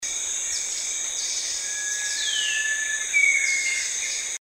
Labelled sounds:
Eastern Bearded Greenbul (Criniger chloronotus)
- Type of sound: song
- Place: Korup National Park, Cameroon
- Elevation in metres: 100
- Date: 2012-03-29
- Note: Skulking bird keeping to the undergrowth, thought it was an Alethe at first but ralized the mistake after I had loaded it. This bird eventually moved out and up into the lower and middle understory